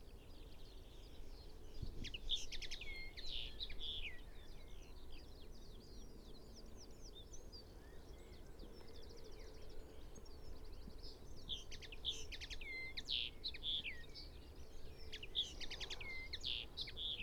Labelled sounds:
Common Linnet (Linaria cannabina)
- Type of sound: song